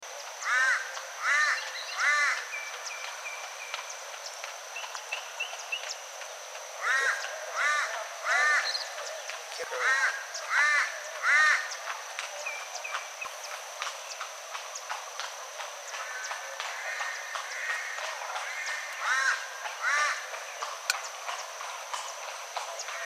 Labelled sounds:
Cuban Palm Crow (Corvus minutus)
- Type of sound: call
- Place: Road north of Najasa, Camaguey, Cuba
- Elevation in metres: 100
- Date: 2011-02-14 07:47